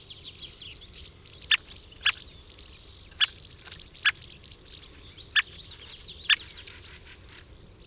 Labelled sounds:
White-backed Woodpecker (Dendrocopos leucotos)
- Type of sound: call
- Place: Penderi, Valles pagasts, Latvia
- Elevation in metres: 40
- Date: 2005-07-13 06:55